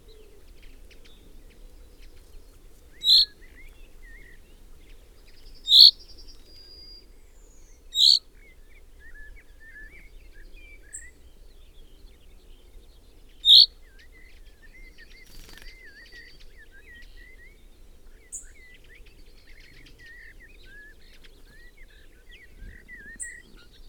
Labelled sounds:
Common Chaffinch (Fringilla coelebs)
- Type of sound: call